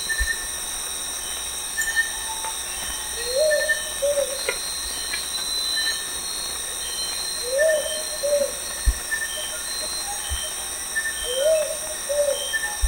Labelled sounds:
Mindanao Hawk-Owl (Ninox spilocephala)
- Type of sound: song